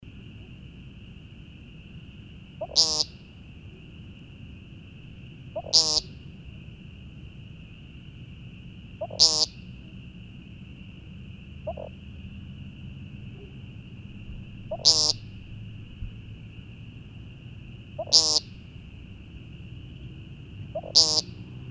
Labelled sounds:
American Woodcock (Scolopax minor)
- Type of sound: Song/flight display, song
- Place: Forks of the River, Knoxville, Tennessee, United States
- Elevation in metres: 150
- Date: 2012-03-13 20:00
- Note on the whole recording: Part two of four in a 10 minute series, same bird as XC96742, hickup then a series of Peents before starting its song flight at 1:46, whole flight series, then you can hear some landing flight back at the lek